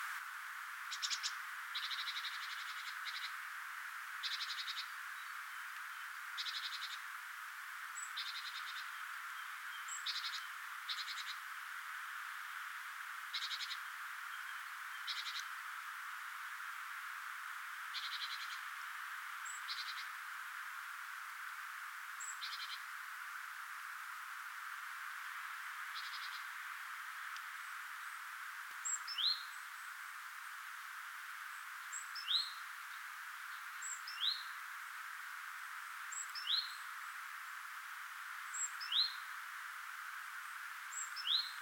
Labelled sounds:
Great Tit (Parus major)
- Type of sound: call
- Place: Siebentischwald, Augsburg, Bavarian Swabia, Bavaria(katta 1), Germany
- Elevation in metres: 500
- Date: 2016-02-10 08:00
- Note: " warning call & call" -- in mixed forest -- sound was trapped